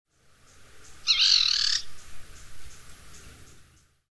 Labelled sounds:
Rufous-breasted Wren (Pheugopedius rutilus)
- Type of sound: song
- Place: Metropolitan Natural Park, Panama City, Panama
- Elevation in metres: 100
- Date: 2014-02-12